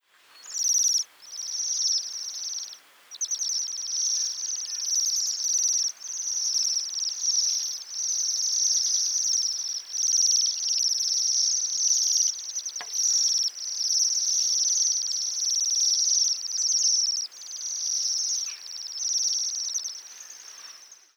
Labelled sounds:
Bohemian Waxwing (Bombycilla garrulus)
- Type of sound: call
- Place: Tartu, Tartu City, Tartu maakond, Estonia
- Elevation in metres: 70
- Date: 2021-01-02 09:00
- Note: A flock in tree. HPF NR